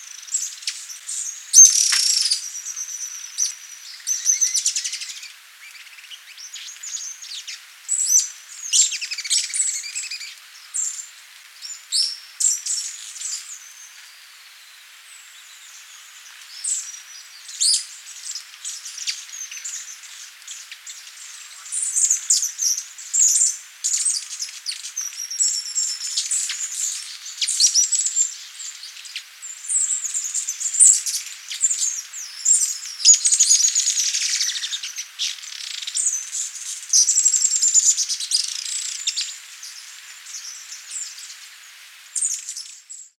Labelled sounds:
Juan Fernandez Firecrown (Sephanoides fernandensis)
- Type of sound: song
- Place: Isla R Crusoe, Juan Fernandez, Chile
- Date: 2005-11-26